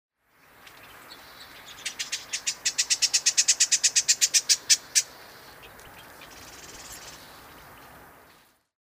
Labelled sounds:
Marsh Wren (Cistothorus palustris)
- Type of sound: call
- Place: Dairymart Ponds, San Diego County, California, United States
- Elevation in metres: 10
- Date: 2018-11-02 07:23